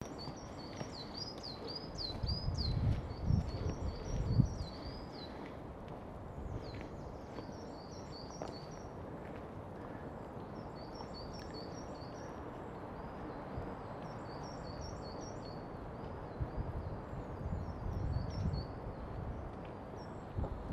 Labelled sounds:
Great Tit (Parus major)
- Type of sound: song
- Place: Volovets', Volovets'kyi district, Zakarpats'ka oblast, Ukraine
- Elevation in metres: 850
- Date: 2021-05-09 12:00